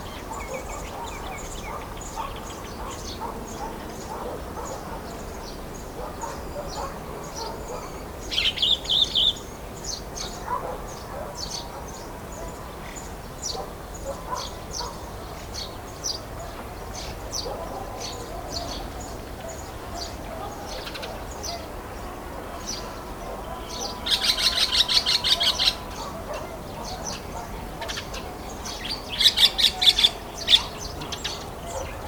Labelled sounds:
Daurian Starling (Agropsar sturninus)